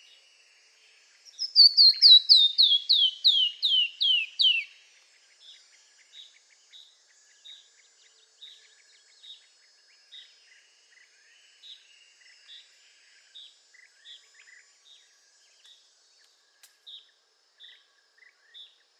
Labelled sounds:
Canyon Wren (Catherpes mexicanus)